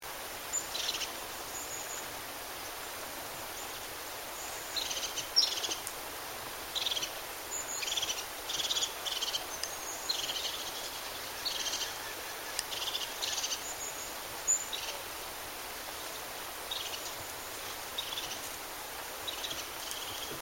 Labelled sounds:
European Crested Tit (Lophophanes cristatus)
- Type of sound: call
- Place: La Teste-de-Buch, Gironde, Aquitaine, France
- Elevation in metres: 40